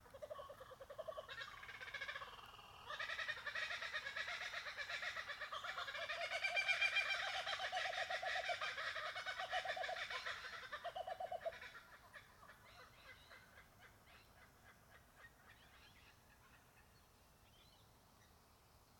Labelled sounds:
Laughing Kookaburra (Dacelo novaeguineae)
- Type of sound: call
- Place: Herdsman Lake, City of Stirling, Western Australia, Australia
- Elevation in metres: 10
- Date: 2021-05-09 10:30